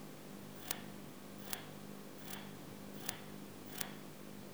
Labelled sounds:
Werner's Bush-cricket (Rhacocleis werneri)
- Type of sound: calling song
- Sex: male
- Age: adult
- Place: Evia, environs of Katheni NE Halkida, Greece
- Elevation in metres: 300
- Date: 1986-08-24
- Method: studio recording
- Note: Filename: ptwe8606_250.wav; light: position-detection lamp?; tape no.: R86-7; unbeklebt; in Gazekaefig aufgenommen; Mikroentfernung 8 cm